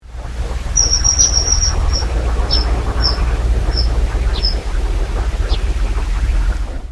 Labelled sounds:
Common Kingfisher (Alcedo atthis)
- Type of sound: call
- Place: Zlatinata, Strelcha, Pazardzhik Province, Bulgaria
- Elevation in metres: 480
- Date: 2015-08-24 17:15